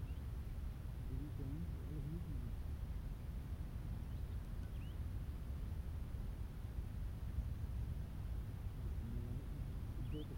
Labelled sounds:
Spotted Redshank (Tringa erythropus)
- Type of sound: flight call